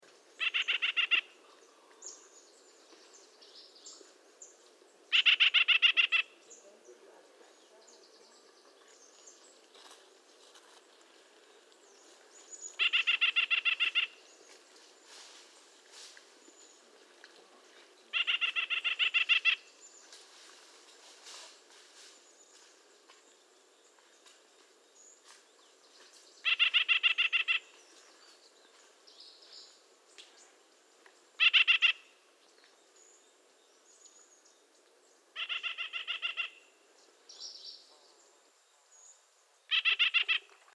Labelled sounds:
White-breasted Nuthatch (Sitta carolinensis)
- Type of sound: call
- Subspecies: nelsoni
- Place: Mesa El Campanero, Yécora, Sonora, Mexico
- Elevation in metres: 2100
- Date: 2021-08-16 10:11
- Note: calls in response to pygmy-owl whistles